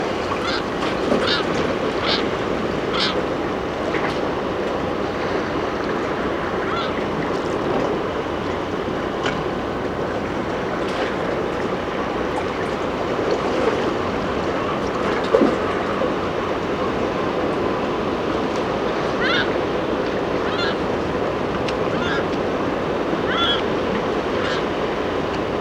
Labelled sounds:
Audouin's Gull (Ichthyaetus audouinii)
- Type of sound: call, flight call
- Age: adult
- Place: Sari-Solenzara, Corse-du-Sud, Corse, France
- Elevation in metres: 0
- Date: 2021-03-04 16:30